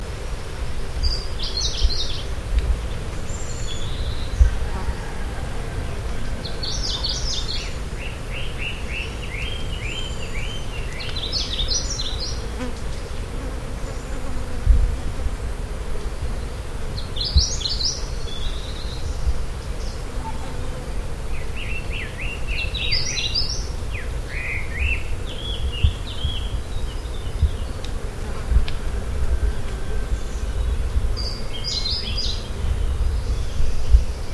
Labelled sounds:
Alström's Warbler (Phylloscopus soror)
- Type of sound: song
- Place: Guangxi province, Yizhou, Beishanzhen, Shizi mountain, China
- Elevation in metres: 280
- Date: 2011-04-18